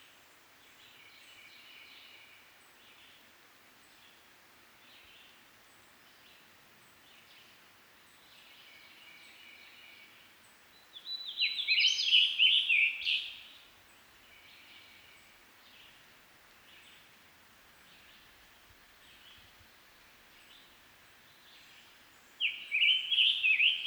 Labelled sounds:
Scarlet Tanager (Piranga olivacea)
- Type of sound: song